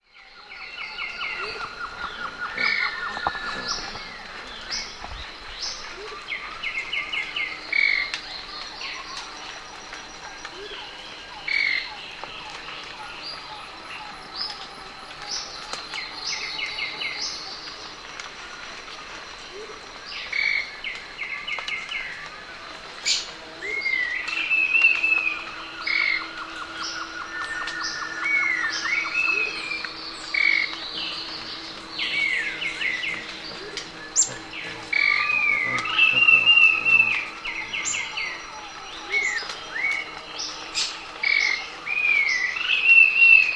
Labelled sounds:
Acre Tody-Tyrant (Hemitriccus cohnhafti)
- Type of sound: call
- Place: Tawamanu pruwinsya, Madre de Dios, Peru
- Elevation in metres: 320
- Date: 2018-08-03 06:30